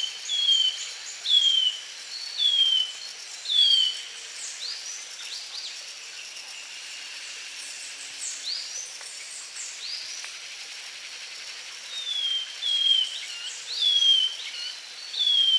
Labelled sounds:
Alagoas Antwren (Myrmotherula snowi)